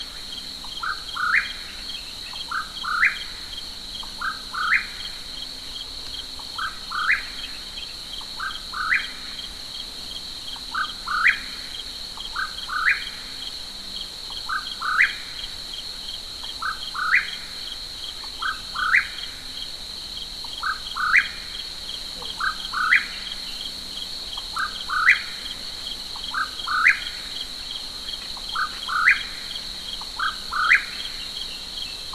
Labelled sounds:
Mexican Whip-poor-will (Antrostomus arizonae)
- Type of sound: song
- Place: Cola de Caballo area, Nuevo Leon, Mexico
- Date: 2000-05-29 17:00
- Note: ID certainty 100%. (Archiv. tape 101 side A track 51 seq. A)